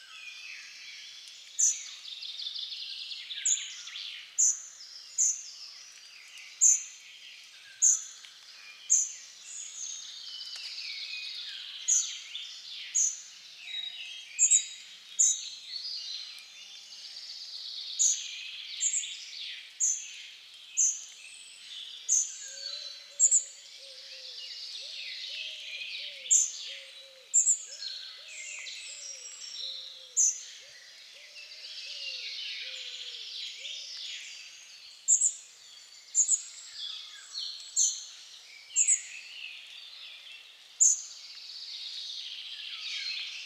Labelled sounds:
Spotted Flycatcher (Muscicapa striata)
- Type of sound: call
- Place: Arrondissement de Montbard (near Chassey), Côte-d'Or, Bourgogne-Franche-Comté, France
- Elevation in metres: 340
- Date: 2023-05-21 08:00